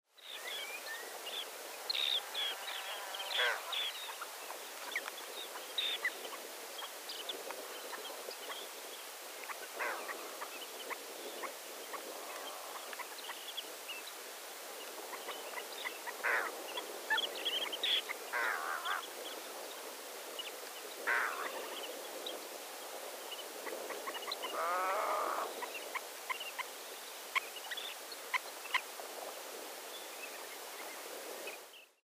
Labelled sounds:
Great Knot (Calidris tenuirostris)
- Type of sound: flight call
- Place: Barr al Hikman, Oman
- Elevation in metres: 0
- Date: 2012-11-20 11:30
- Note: Birds seen